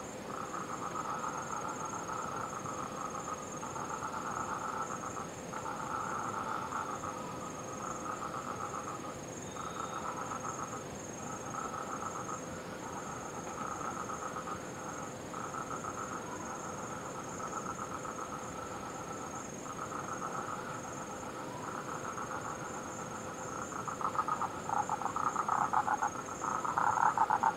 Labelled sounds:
Pepper Treefrog (Trachycephalus typhonius)